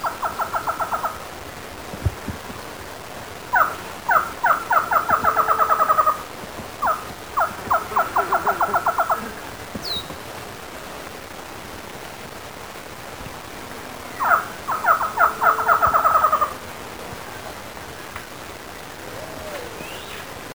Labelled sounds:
Castelnau's Antshrike (Thamnophilus cryptoleucus)
- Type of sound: duet